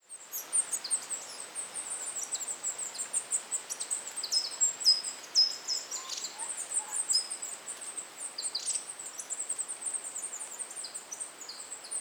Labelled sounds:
Coal Tit (Periparus ater)
- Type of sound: call, song, display call
- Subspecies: ledouci
- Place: Ain Soltane, Ghardimaou, Jendouba, Tunisia
- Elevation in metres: 900
- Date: 2016-02-23 17:40